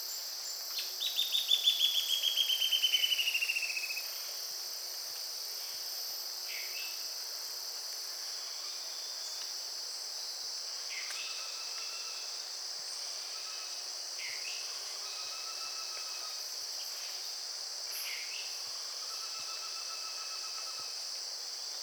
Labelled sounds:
Inambari Woodcreeper (Lepidocolaptes fatimalimae)
- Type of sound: song
- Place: Reserva Natural Palmarí, Rio Javarí, AM, Brazil
- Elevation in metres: 80
- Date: 2020-10-12 10:30
- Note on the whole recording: same ind. as XC595476